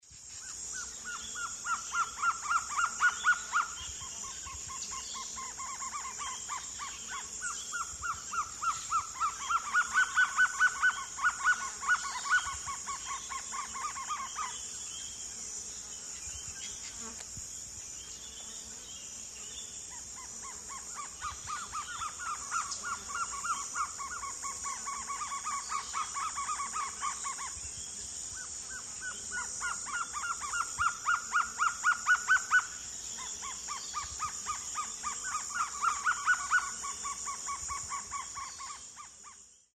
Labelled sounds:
Gartered Trogon (Trogon caligatus)
- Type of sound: song
- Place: Nicaragua Las Delicias, Nicaragua
- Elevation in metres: 0
- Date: 1992-02-28 07:00